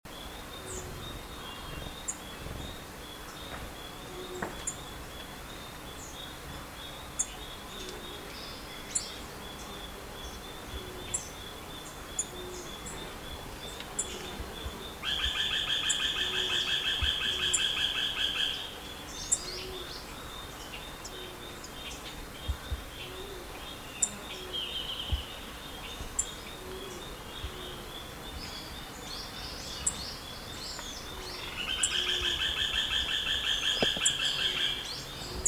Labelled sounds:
Golden-olive Woodpecker (Colaptes rubiginosus)
- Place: Vereda El Laurel, Hacienda Termópilas, Colombia
- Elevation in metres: 2250
- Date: 2002-02-27